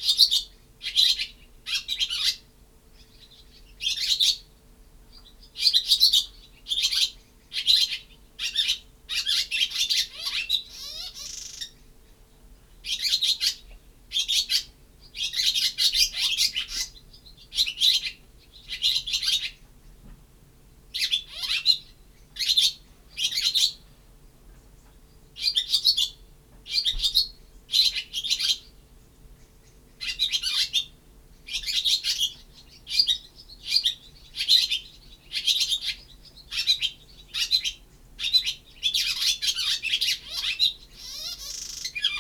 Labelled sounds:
Barn Swallow (Hirundo rustica)
- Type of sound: call